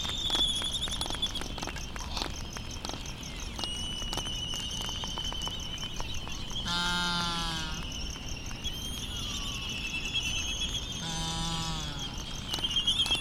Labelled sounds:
Laysan Albatross (Phoebastria immutabilis)